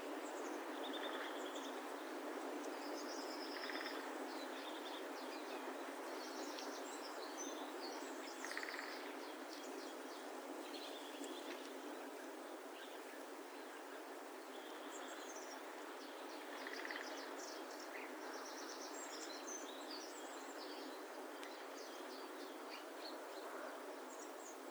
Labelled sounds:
Lesser Spotted Woodpecker (Dryobates minor)
- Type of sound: drumming